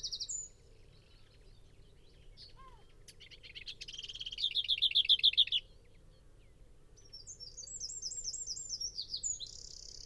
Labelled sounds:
Lesser Whitethroat (Curruca curruca)
- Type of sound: song